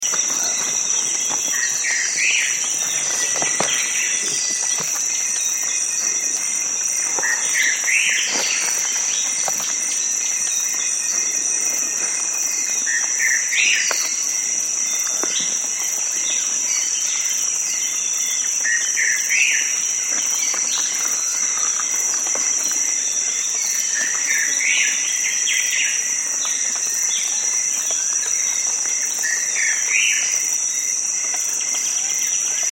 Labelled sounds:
Yellow-bearded Greenbul (Criniger olivaceus)
- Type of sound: song
- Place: Asemkrom, Aowin/Suaman, Western, Ghana
- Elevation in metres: 100
- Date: 2014-02-26 17:00